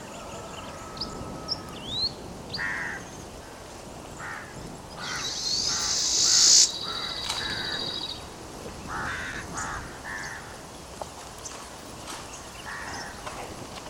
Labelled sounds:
Coastal Cisticola (Cisticola haematocephalus)
- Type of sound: song
- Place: Dar es Salaam, Kinondoni, Dar es Salam, Tanzania
- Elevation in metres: 0
- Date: 2019-10-26 10:00